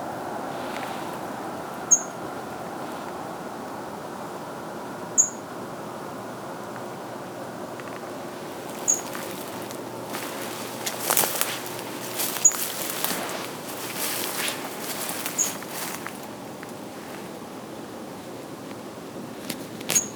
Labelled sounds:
Pacific-slope Flycatcher (Empidonax difficilis)
- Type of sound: call